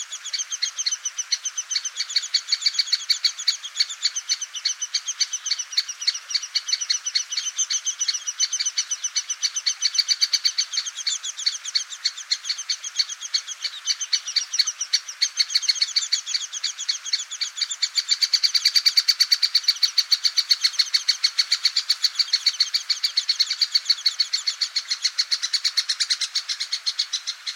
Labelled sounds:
Lesser Spotted Woodpecker (Dryobates minor)